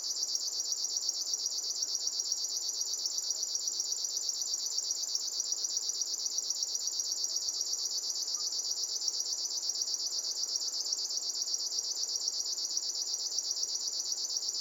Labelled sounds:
River Warbler (Locustella fluviatilis)
- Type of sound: song